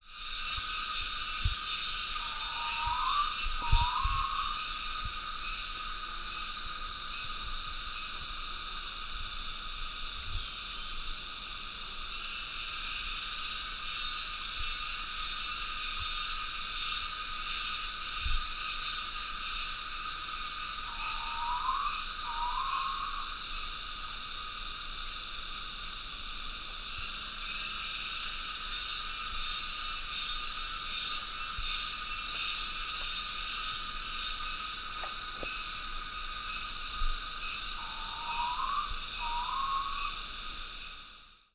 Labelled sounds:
South Moluccan Pitta (Erythropitta rubrinucha)
- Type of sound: song
- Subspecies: rubrinucha
- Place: Wamlana Logging Road, Buru, Indonesia
- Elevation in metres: 1000
- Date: 2015-11-12 10:00